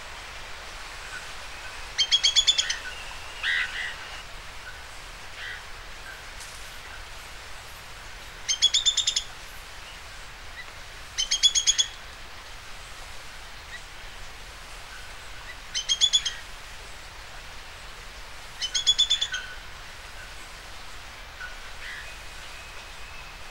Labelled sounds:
Fork-tailed Tody-Tyrant (Hemitriccus furcatus)
- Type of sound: song